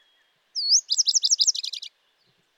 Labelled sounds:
Oaxaca Sparrow (Aimophila notosticta)
- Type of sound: song
- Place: San Juan Bautista Guelache, San Juan Bautista Guelache, Oaxaca, Mexico
- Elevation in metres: 2000
- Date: 2021-06-22 12:00